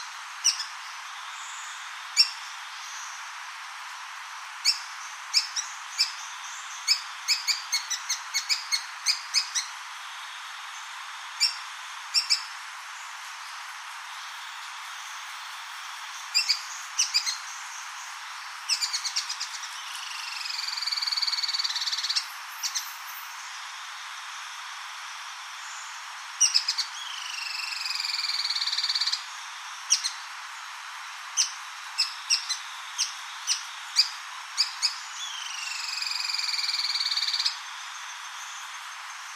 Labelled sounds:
White-throated Spadebill (Platyrinchus mystaceus)